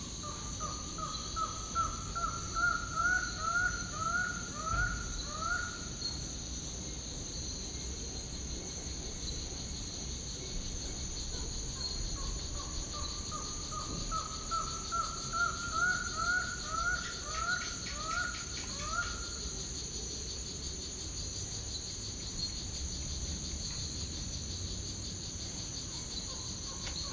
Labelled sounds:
Collared Forest Falcon (Micrastur semitorquatus)
- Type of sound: song